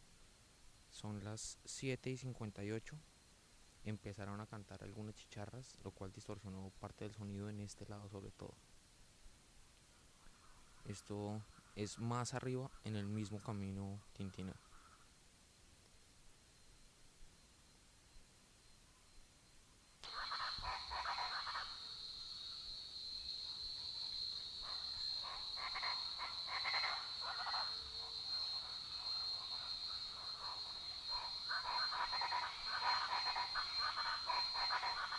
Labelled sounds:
Colombian Chachalaca (Ortalis columbiana)
- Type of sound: song